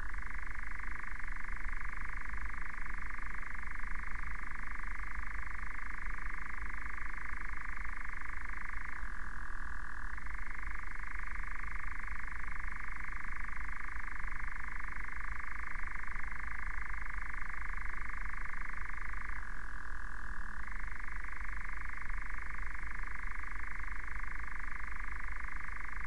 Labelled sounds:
European Nightjar (Caprimulgus europaeus)
- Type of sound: song